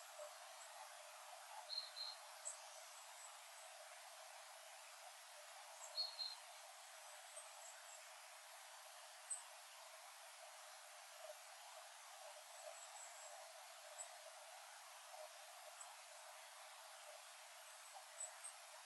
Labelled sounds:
Goldcrest (Regulus regulus)
- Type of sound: call